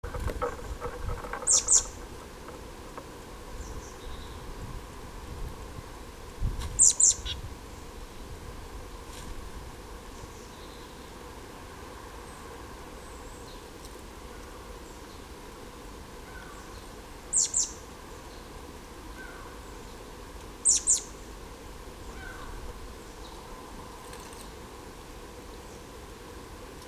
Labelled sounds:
Marsh Tit (Poecile palustris)
- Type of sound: call
- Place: Khasansky District, Primorsky Krai, Russian Federation
- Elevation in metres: 60
- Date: 2016-04-11 07:30